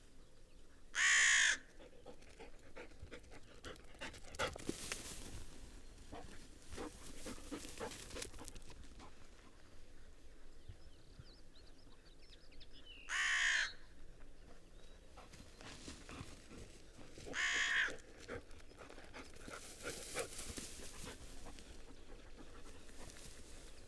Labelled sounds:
Carrion Crow (Corvus corone)